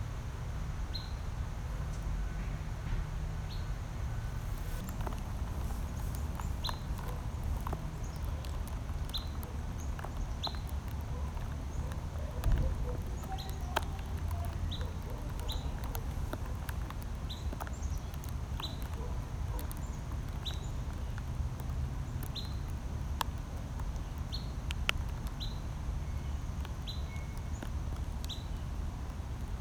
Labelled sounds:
Hammond's Flycatcher (Empidonax hammondii)
- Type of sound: call